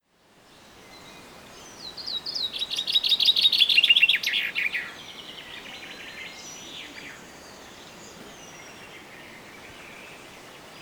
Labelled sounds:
Common Chaffinch (Fringilla coelebs)
- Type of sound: song
- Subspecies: moreletti
- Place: Furnas, S.Miguel, Açores, Portugal
- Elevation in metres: 280
- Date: 2015-07-03 18:00